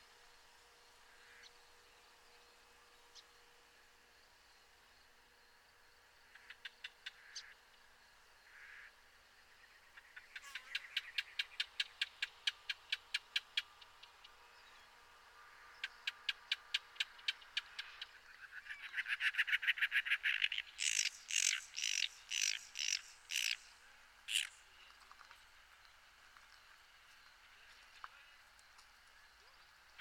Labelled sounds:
Cactus Wren (Campylorhynchus brunneicapillus)
- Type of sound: call